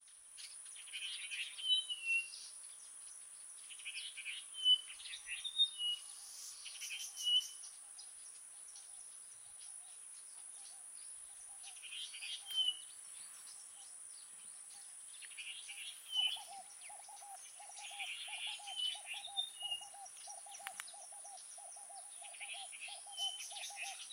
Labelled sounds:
Brown-throated Wattle-eye (Platysteira cyanea)
- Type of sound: song
- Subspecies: cyanea
- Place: Plaine du Sô, Abomey-Calavi, Benin
- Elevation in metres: 0
- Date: 2015-10-31 09:45
- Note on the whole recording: Singing from bamboo. Background calls are probably mostly from Slender-billed Weaver